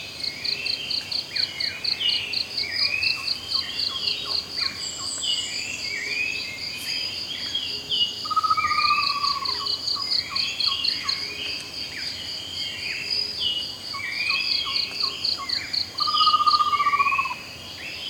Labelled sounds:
Grey-cheeked Tit-Babbler (Mixornis flavicollis)
- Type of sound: call